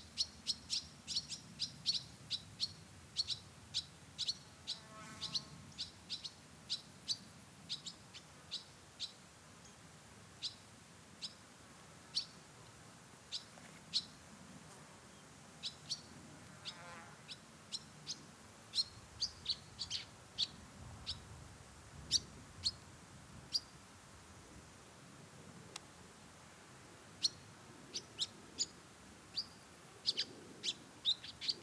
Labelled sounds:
Barn Swallow (Hirundo rustica)